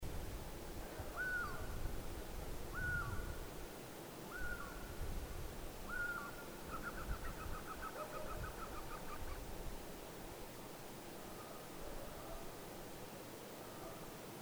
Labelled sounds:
Great Spotted Cuckoo (Clamator glandarius)
- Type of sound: nocturnal flight call
- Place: Esparreguera, Baix Llobregat, Catalunya, Spain
- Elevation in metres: 240
- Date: 2020-03-30 02:00